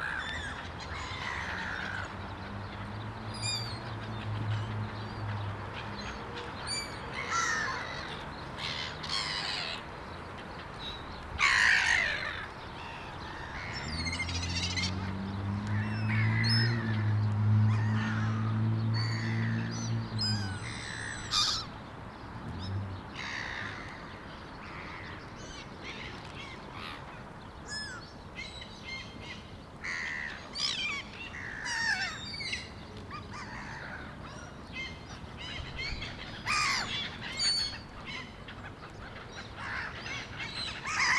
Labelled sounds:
Black-headed Gull (Chroicocephalus ridibundus)
- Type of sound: call